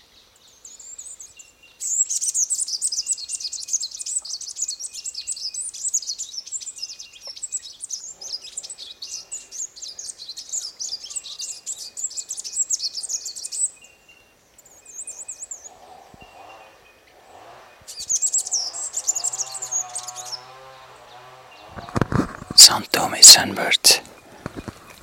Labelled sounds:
Newton's Sunbird (Anabathmis newtonii)
- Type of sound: song